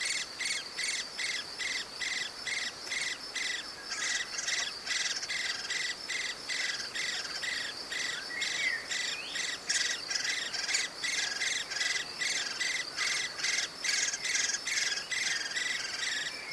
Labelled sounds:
Great Spotted Woodpecker (Dendrocopos major)